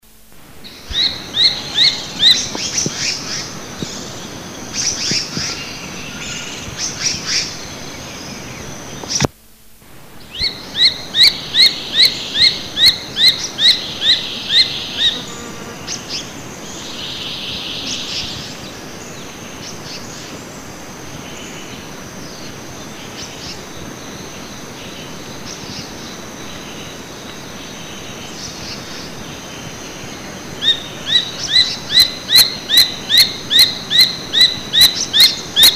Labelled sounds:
Variable Goshawk (Accipiter hiogaster)
- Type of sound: call
- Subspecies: sylvestris
- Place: Mausambi, Flores, Indonesia
- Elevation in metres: 100
- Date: 1998-09-03